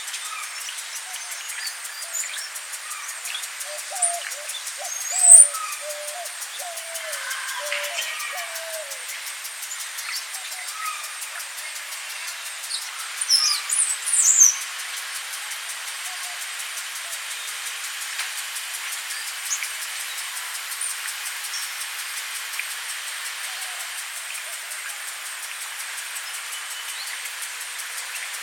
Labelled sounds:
Bronzed Cowbird (Molothrus aeneus)